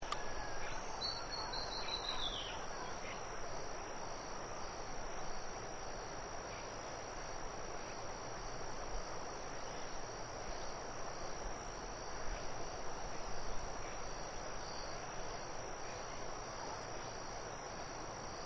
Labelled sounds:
Southern Chestnut-tailed Antbird (Sciaphylax hemimelaena)
- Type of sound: song
- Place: Manu Learning Center, Madre de Dios, Peru
- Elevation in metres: 500
- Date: 2011-06-05 06:40
- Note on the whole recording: along the Union trail in secondary forest undergrowth, not far from the clay lick